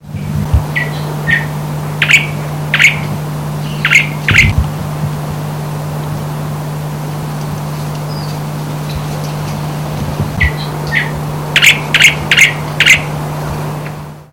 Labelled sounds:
Southern White-fringed Antwren (Formicivora grisea)
- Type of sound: call
- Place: Santuario Ecológico de Pipa, State of Rio Grande do Norte., Brazil
- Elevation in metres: 40
- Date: 2005-09-01 09:00